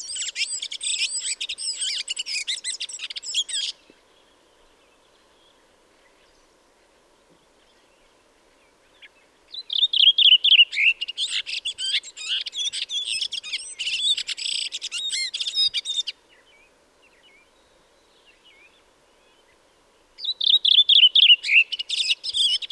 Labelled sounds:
Redwing (Turdus iliacus)